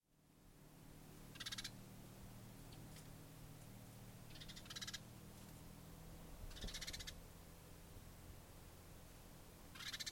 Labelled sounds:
Desert Sparrow (Passer simplex)
- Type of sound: call
- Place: Erg Chebbi, Morocco
- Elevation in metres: 750
- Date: 2015-12-18 08:00
- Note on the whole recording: 2 males giving chattering calls from small isolated date palm by small, dried out dam